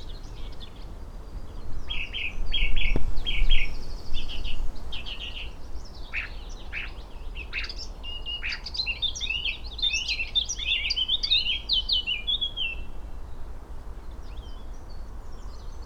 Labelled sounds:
Eurasian Blackcap (Sylvia atricapilla)
- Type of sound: song